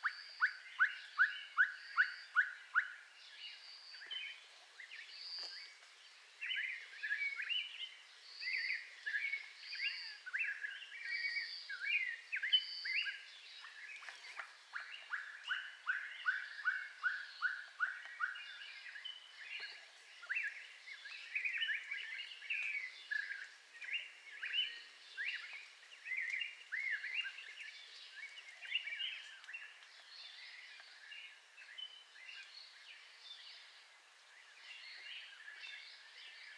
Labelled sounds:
Rufous-backed Thrush (Turdus rufopalliatus)
- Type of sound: song